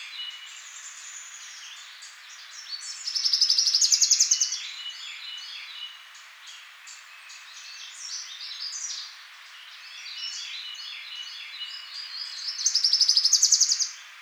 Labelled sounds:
Wilson's Warbler (Cardellina pusilla)
- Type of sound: song